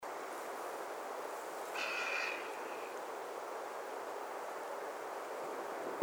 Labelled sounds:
Harris's Hawk (Parabuteo unicinctus)
- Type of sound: call
- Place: Lima, Lima, Lima, Peru
- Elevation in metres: 0
- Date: 2015-07-22 14:30
- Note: One scream from a flying bird being dive-bombed by a Falco sparverius over open short-grass marsh and pasture with scattered trees